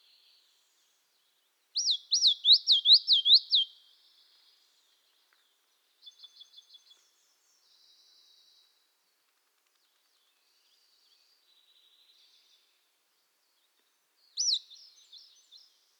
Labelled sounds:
Eastern Crowned Warbler (Phylloscopus coronatus)
- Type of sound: song